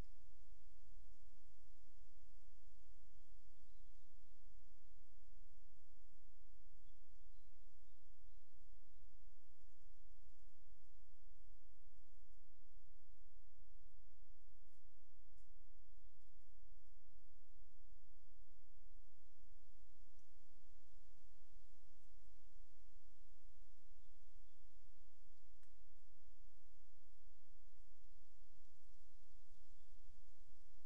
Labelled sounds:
Tawny Owl (Strix aluco)
- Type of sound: call